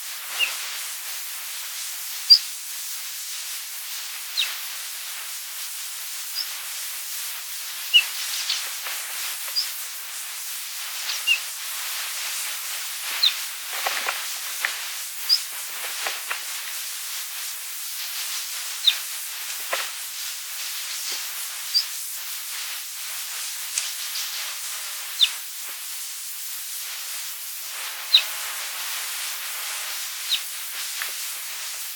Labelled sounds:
Ortolan Bunting (Emberiza hortulana)
- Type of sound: call